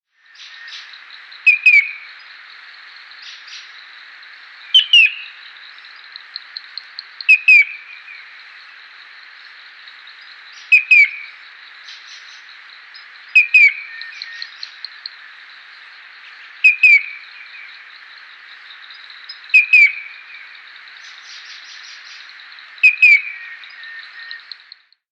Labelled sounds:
Bolivian Antpitta (Grallaria cochabambae)
- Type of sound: song
- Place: Coroico road, La Paz, Bolivia
- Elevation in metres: 1500
- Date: 1994-12-28 08:00
- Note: ID certainty 100%. (Archiv. tape 25 side A track 8 seq. B)